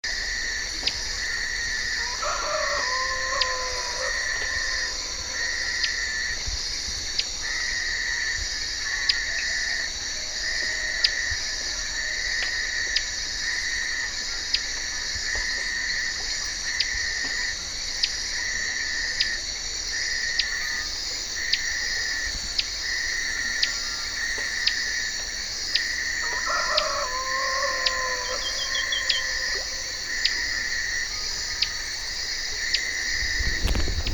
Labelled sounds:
Ladder-tailed Nightjar (Hydropsalis climacocerca)
- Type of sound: call
- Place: Acre, Brazil
- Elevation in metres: 140
- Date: 2013-10-11 04:30